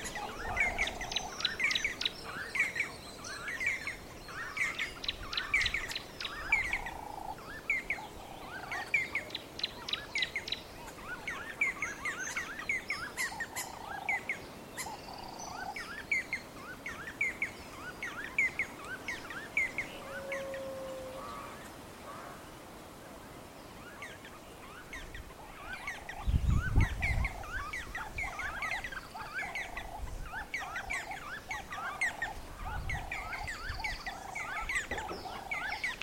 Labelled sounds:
D'Arnaud's Barbet (Trachyphonus darnaudii)
- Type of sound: song